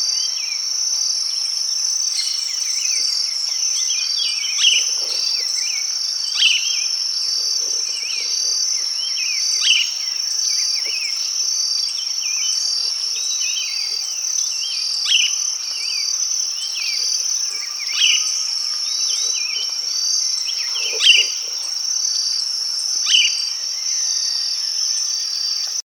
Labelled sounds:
Boat-billed Flycatcher (Megarynchus pitangua)
- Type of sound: dawn song